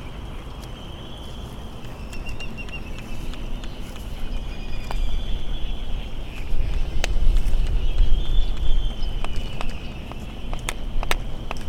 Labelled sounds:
Laysan Albatross (Phoebastria immutabilis)